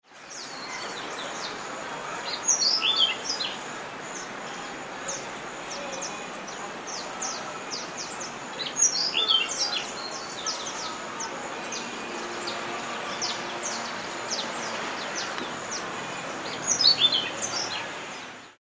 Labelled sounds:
Orange-billed Nightingale-Thrush (Catharus aurantiirostris)
- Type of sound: song
- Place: Corredor Ecológico La Dulcera // Sector La Bombonera, Pereira, Risaralda, Colombia
- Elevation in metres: 1400
- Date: 2020-05-07 12:30